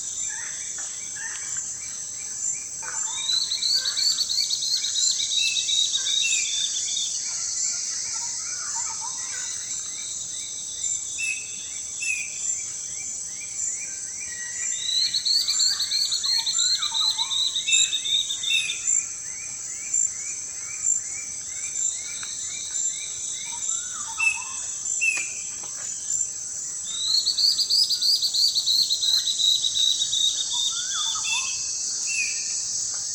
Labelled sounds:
Spotted Antbird (Hylophylax naevioides)
- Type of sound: song